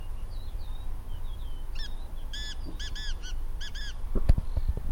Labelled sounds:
Black Francolin (Francolinus francolinus)
- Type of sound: song
- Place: Emek Hulah, Tzfat, North District, Israel
- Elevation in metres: 60
- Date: 2014-02-25 08:00